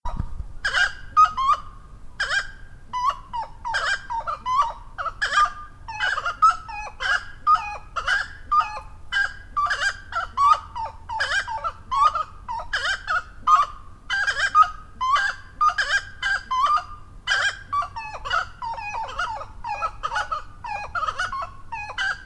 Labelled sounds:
Grey-cowled Wood Rail (Aramides cajaneus)
- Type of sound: song
- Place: Curva camino a ex quinta/campo de Omar Garcia, 7 km al sur de Federacion, Entre Rios, Argentina
- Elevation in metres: 41
- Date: 2010-03-11 19:30
- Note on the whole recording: El canto total grabado dura 3 min 20 seg, esta es la primer parte hasta 1 min 27 seg